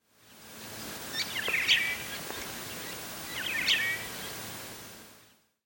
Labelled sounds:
Black-faced Cuckooshrike (Coracina novaehollandiae)
- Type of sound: flight call
- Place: Backyamma State Forest, Daroobalgie, New South Wales, Australia
- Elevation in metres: 260
- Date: 2013-10-09 07:00